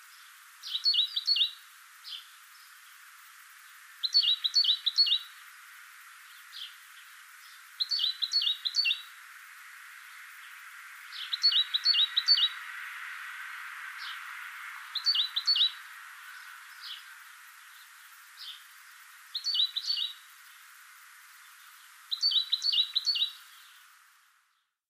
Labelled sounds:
Coal Tit (Periparus ater)
- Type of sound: song
- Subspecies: cypriotes
- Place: Limasol, Cyprus
- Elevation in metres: 1400
- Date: 2016-04-06 14:00